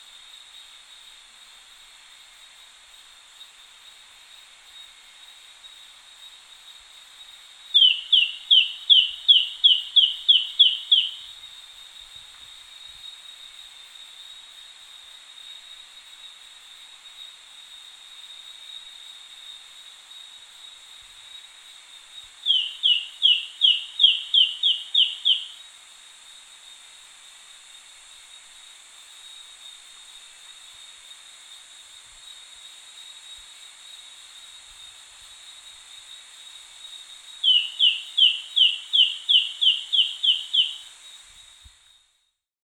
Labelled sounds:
Bare-crowned Antbird (Gymnocichla nudiceps)
- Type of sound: song